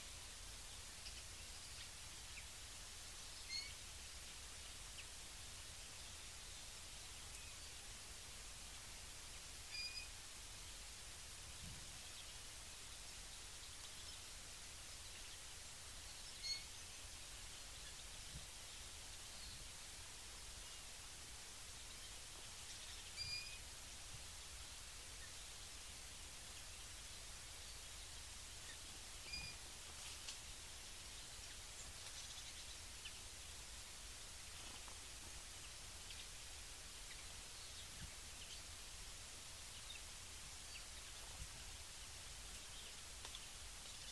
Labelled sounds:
Common Linnet (Linaria cannabina)